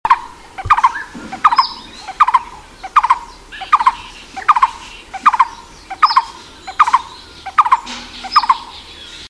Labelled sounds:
Blue-throated Barbet (Psilopogon asiaticus)
- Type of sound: call
- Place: PM India sattal uttarakhand, India
- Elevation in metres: 1300
- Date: 2012-05-17